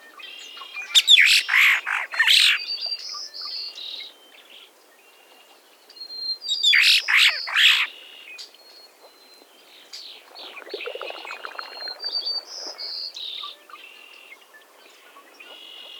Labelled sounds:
Red-winged Blackbird (Agelaius phoeniceus)
- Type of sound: call
- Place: Lake Chopaka Okanogan County, Washington, United States
- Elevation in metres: 900
- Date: 2019-05-02 06:00